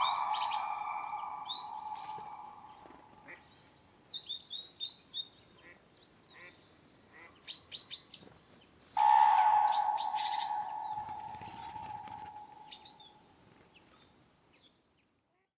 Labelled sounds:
Common Crane (Grus grus)
- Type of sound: call